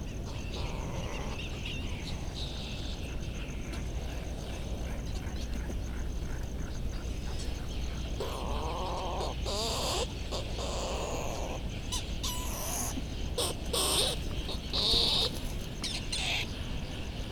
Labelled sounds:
Bonin Petrel (Pterodroma hypoleuca)